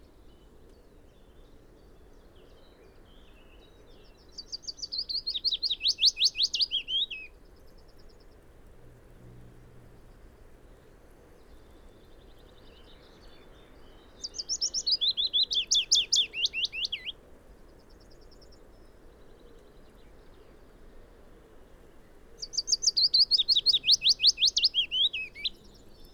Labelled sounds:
Willow Warbler (Phylloscopus trochilus)
- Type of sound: song